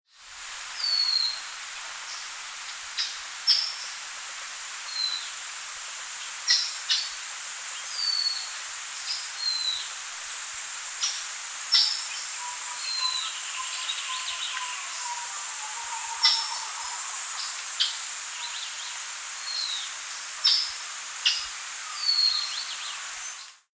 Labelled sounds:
Spot-winged Antshrike (Pygiptila stellaris)
- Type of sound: call
- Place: Peruvian side of R’o Javar’ near Reserva Natural Palmar’, Loreto, Peru
- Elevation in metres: 50
- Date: 2010-08-09 16:30